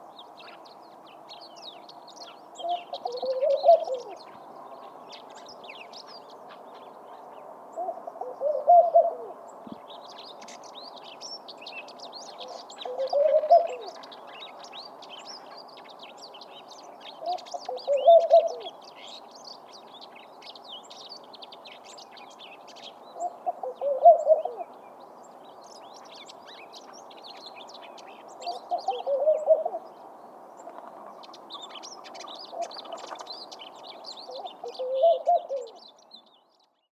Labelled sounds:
Laughing Dove (Spilopelia senegalensis)
- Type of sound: song